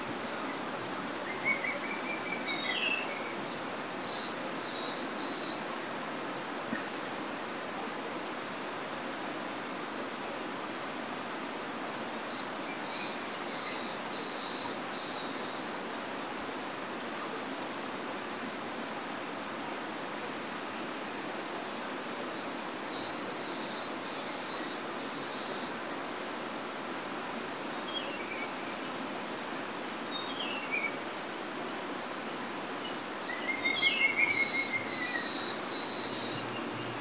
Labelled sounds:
Scaled Antbird (Drymophila squamata)
- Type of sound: song
- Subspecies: stictocorypha
- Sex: male
- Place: Rio de Janeiro, Rio de Janeiro, Rio de Janeiro, Brazil
- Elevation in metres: 500
- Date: 2018-07-18 08:30